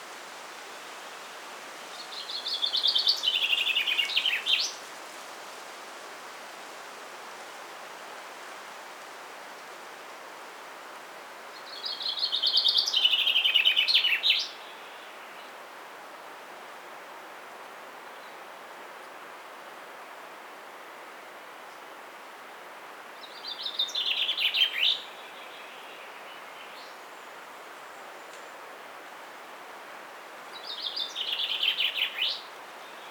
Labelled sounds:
Common Chaffinch (Fringilla coelebs)
- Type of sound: song